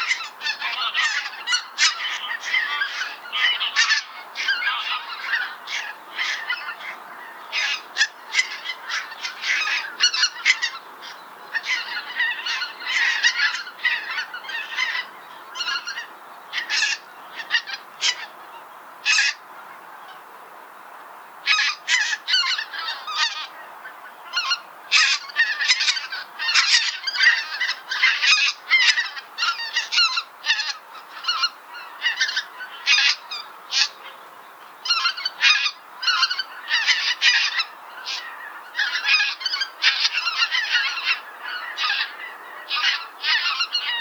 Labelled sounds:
Greater White-fronted Goose (Anser albifrons)
- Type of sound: flight call